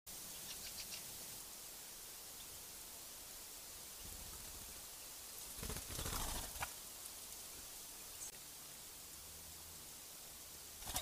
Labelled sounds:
Fieldfare (Turdus pilaris)
- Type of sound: call, flight call
- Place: cortijo los quejigares, sierra de las nieves, málaga, andalucía, Spain
- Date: 2015-12-26